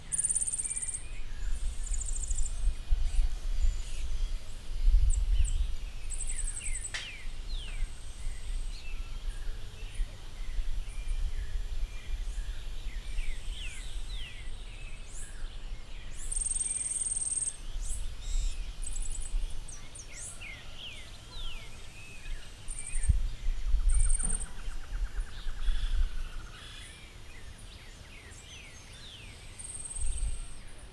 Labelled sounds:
Yellow-faced Grassquit (Tiaris olivaceus)
- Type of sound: song
- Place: El Valle de Antón, Coclé Province, Panama
- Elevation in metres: 600
- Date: 2017-05-19 08:04